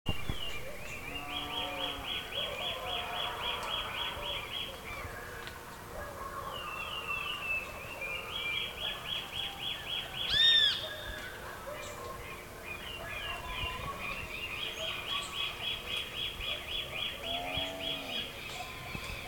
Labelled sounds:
Riverbank Warbler (Myiothlypis rivularis)
- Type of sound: song
- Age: adult
- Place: Foz do Iguaçu, Foz do Iguaçu, Paraná, Brazil
- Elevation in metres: 200
- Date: 2021-05-08 07:37